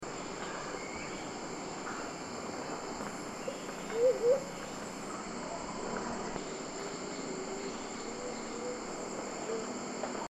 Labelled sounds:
White-faced Cuckoo-Dove (Turacoena manadensis)
- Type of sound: song
- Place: Tambun, West Dumoga, North Sulawesi, Indonesia
- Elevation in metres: 160
- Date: 2017-08-11 07:46